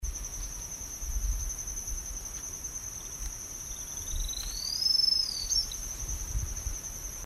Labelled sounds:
Plain Inezia (Inezia inornata)
- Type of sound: song
- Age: adult
- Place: São Borja, Rio Grande do Sul, Brazil
- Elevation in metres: 80
- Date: 2019-12-01 10:00